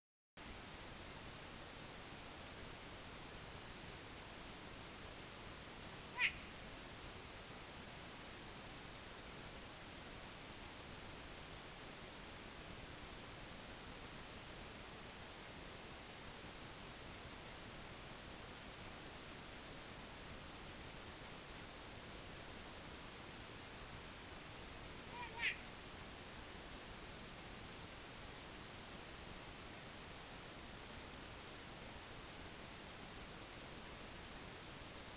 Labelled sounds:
Long-eared Owl (Asio otus)
- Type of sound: Harsh call
- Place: Great Britain (near Little Haywood), Staffordshire, England, United Kingdom
- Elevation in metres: 70
- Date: 2022-12-11 01:58